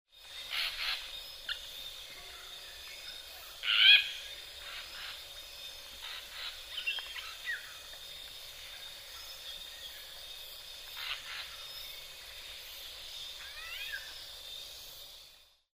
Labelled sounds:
Fanti Drongo (Dicrurus atactus)
- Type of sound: call
- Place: Bobiri Butterfly Reserve, Ghana
- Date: 2022-03-12 19:00